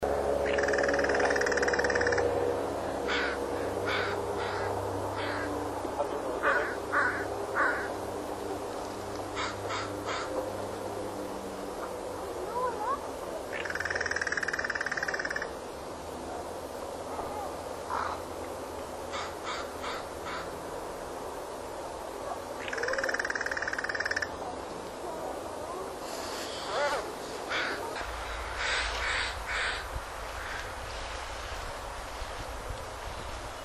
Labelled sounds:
American Crow (Corvus brachyrhynchos)
- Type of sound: call
- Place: Cadboro Bay, Victoria, Vancouver Island, British Columbia, Canada
- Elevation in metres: 10
- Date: 2014-01-05 15:30
- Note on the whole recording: Including rattles from a bird perched on its own, separate from a nearby flock